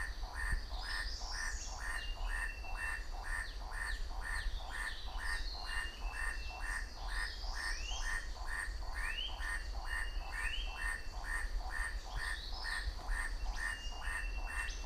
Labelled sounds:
White-striped Forest Rail (Rallicula leucospila)